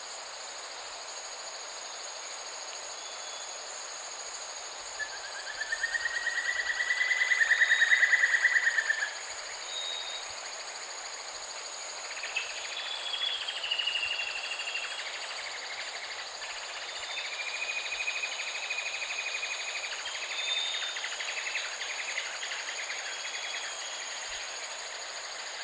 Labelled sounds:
Black-banded Woodcreeper (Dendrocolaptes picumnus)